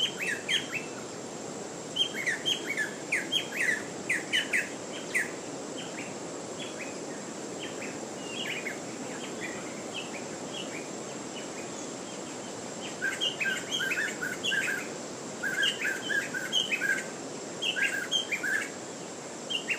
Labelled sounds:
Polynesian Wattled Honeyeater (Foulehaio carunculatus)